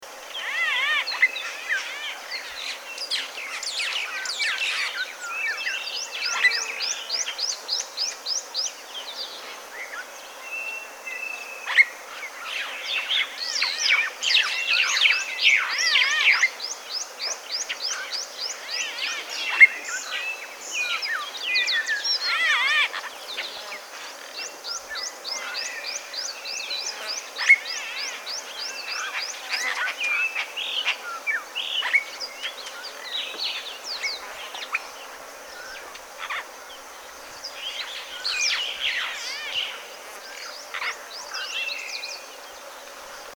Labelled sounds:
Greater Blue-eared Starling (Lamprotornis chalybaeus)
- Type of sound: call
- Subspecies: sycobius
- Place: Liwonde NP southern area, Machinga, Southern Region, Malawi
- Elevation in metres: 480
- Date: 2015-12-05 06:44
- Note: Nasal calls typical of this species